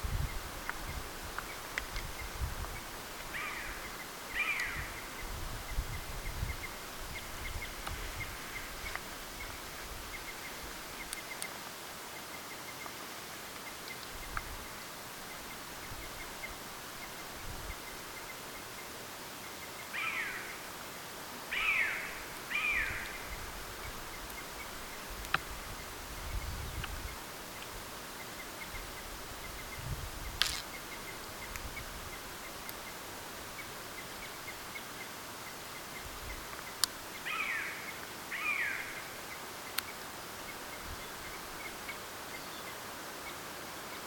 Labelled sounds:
Siberian Jay (Perisoreus infaustus)